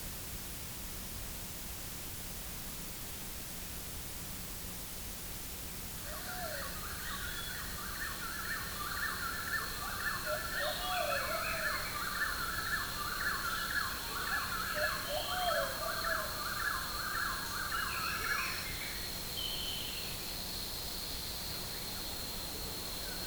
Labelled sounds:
Chestnut Wood Quail (Odontophorus hyperythrus)
- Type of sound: song
- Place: Parque Regional Barbas-Bremen, Filandia, Quindio. Sector Barbas, Colombia
- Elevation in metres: 1800
- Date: 2009-06-19 06:30
- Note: Ref: PNR Barbas 004B 0011. Bosque montano bajo. Vocalización Natural. Grabaciones realizadas junto con Pedro Jose Cardona Camacho